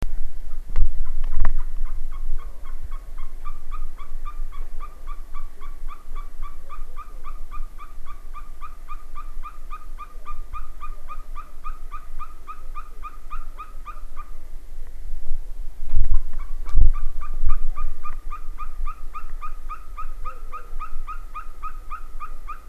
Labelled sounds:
Austral Pygmy Owl (Glaucidium nana)
- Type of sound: song
- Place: Argentina Ecocamping Ñorquinco, Aluminé Department, Neuquen, Argentina
- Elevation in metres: 1100
- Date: 2013-03-03 20:58